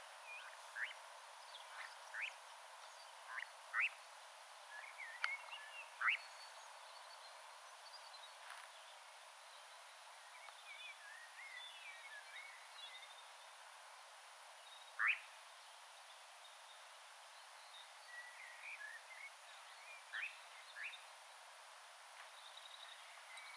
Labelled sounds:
European Nightjar (Caprimulgus europaeus)